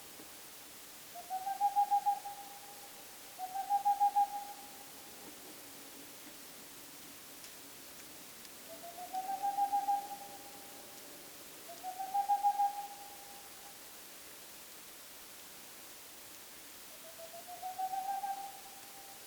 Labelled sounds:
Boreal Owl (Aegolius funereus)